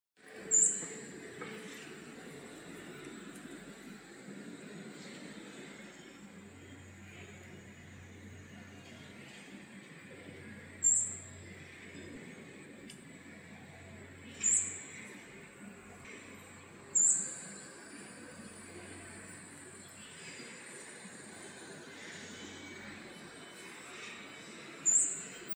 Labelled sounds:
Eurasian Hoopoe (Upupa epops)
- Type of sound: begging call
- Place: Peking University Health Science Center, Beijing, China
- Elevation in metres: 50
- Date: 2022-07-09 18:30